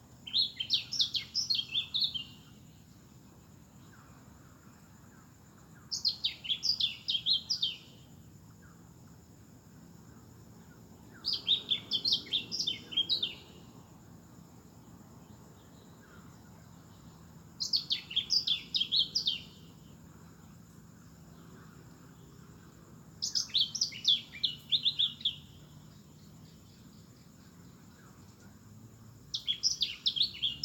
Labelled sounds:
Lemon-bellied Flyrobin (Microeca flavigaster)
- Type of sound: dawn song